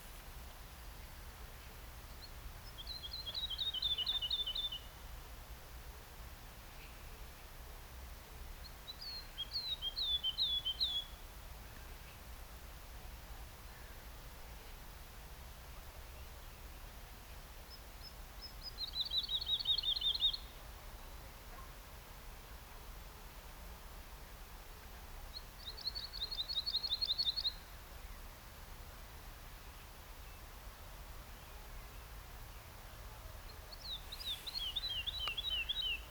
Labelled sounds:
Woodlark (Lullula arborea)
- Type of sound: song
- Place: Gmina Jastrzębia (near Kolonia Lesiów), radomski, Mazowieckie, Poland
- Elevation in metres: 140
- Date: 2021-03-09 08:00